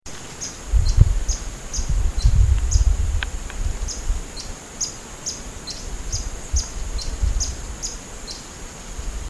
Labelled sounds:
White-vented Violetear (Colibri serrirostris)
- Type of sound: song
- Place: Juiz de Fora, Minas Gerais, Brazil
- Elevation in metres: 700
- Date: 2011-04-21 10:00